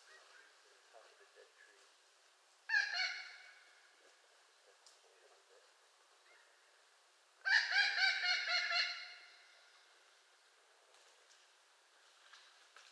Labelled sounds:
Thick-billed Parrot (Rhynchopsitta pachyrhyncha)
- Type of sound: call